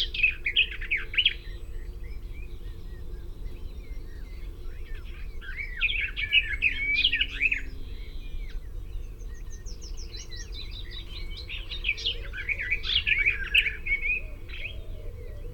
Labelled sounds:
Garden Warbler (Sylvia borin)
- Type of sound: song